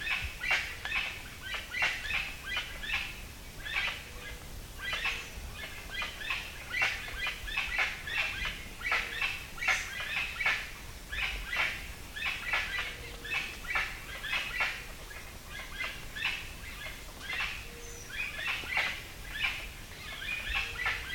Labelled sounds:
Colombian Chachalaca (Ortalis columbiana)
- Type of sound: call